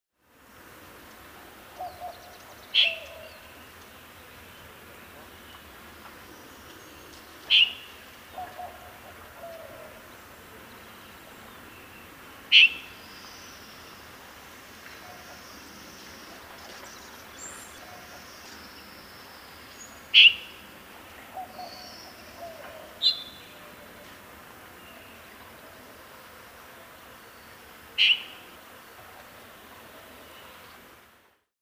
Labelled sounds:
Hooded Oriole (Icterus cucullatus)
- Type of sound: call
- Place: Florida Canyon, Pima, Arizona, United States
- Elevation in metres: 1400
- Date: 2015-05-05 06:50